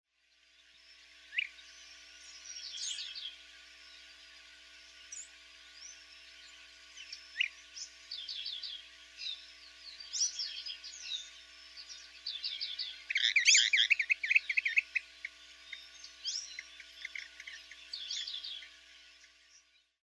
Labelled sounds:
Planalto Tyrannulet (Phyllomyias fasciatus)
- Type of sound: alarm call
- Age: adult
- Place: Sertão do Cantagalo, Angra dos Reis, RJ, Brazil
- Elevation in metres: 130
- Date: 2021-07-16 08:35